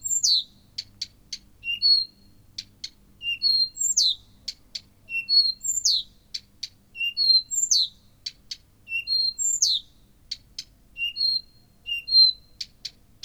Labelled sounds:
Blyth's Reed Warbler (Acrocephalus dumetorum)